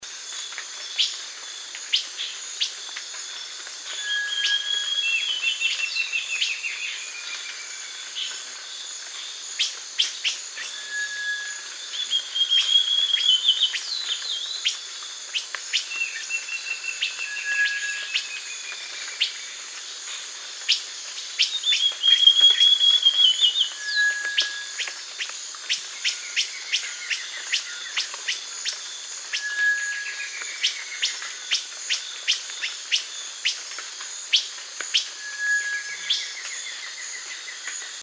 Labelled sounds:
Rothschild's Grosbeak (Cyanocompsa rothschildii)
- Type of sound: call, song
- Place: 10km southeast of Borba, AM, Brazil
- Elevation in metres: 40
- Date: 2004-08-16 06:03